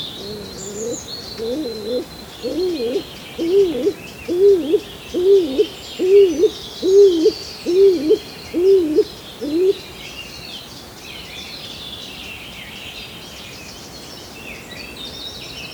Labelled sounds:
Stock Dove (Columba oenas)
- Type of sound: song